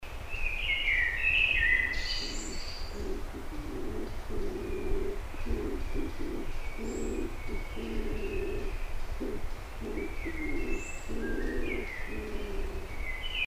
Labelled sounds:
Trocaz Pigeon (Columba trocaz)
- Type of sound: song
- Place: Machico, Madeira, Madeira, Portugal
- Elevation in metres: 480
- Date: 2010-05-08 06:30